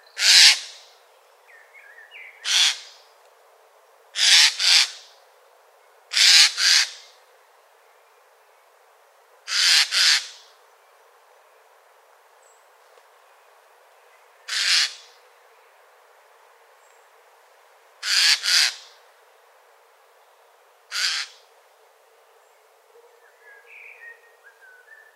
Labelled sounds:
Eurasian Jay (Garrulus glandarius)